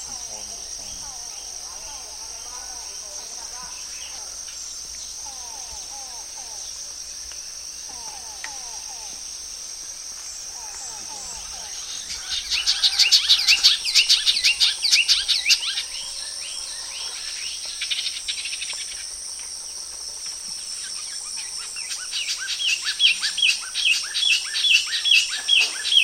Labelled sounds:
Brown Tit-Babbler (Macronus striaticeps)
- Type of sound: call